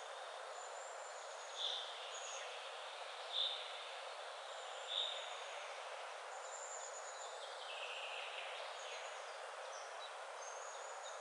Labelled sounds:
Common Chaffinch (Fringilla coelebs)